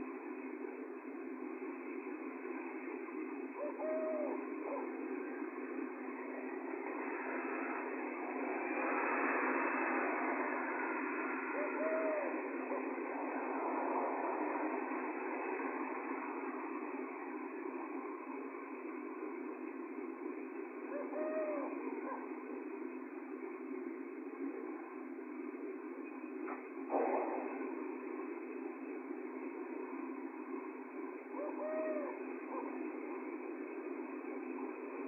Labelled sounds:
Eurasian Collared Dove (Streptopelia decaocto)